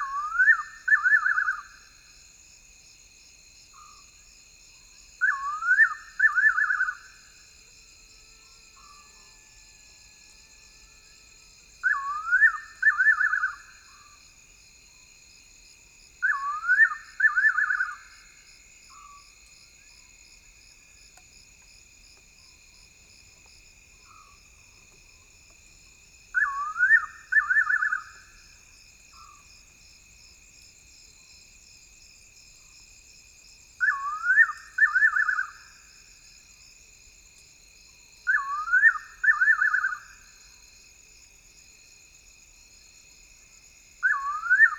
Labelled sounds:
Fiery-necked Nightjar (Caprimulgus pectoralis)
- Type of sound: song